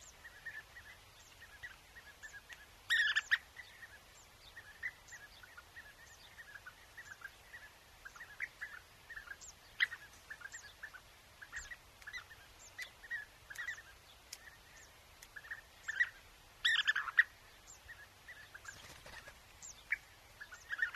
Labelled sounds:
European Bee-eater (Merops apiaster)